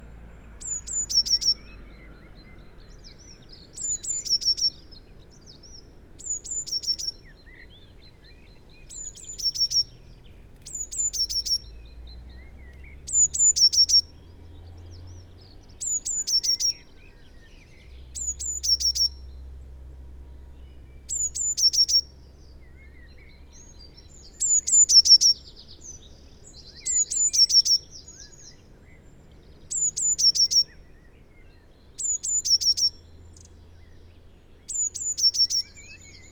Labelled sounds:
Eurasian Blue Tit (Cyanistes caeruleus)
- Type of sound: song
- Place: Ryedale District (near Helperthorpe), North Yorkshire, England, United Kingdom
- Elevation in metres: 80
- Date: 2015-05-03 05:18
- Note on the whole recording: Blue tit song ... not filtered ... parabolic ... traffic noise